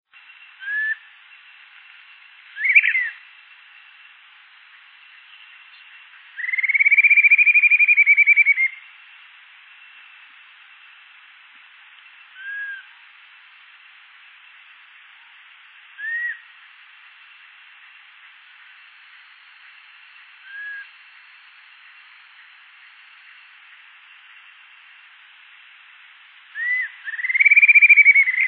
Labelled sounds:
Swainson's Flycatcher (Myiarchus swainsoni)
- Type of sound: song
- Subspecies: ferocior
- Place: Itapúa Department, Paraguay
- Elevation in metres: 280
- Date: 2001-10-05 06:00